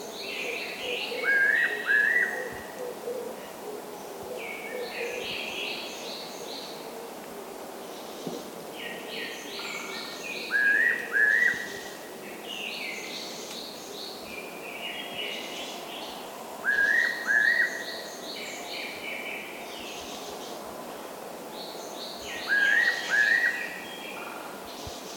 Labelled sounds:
Fairy Pitta (Pitta nympha)
- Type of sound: song
- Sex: male
- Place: Gunsan, Jeollabuk-do, South Korea
- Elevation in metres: 60
- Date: 2021-06-09 05:34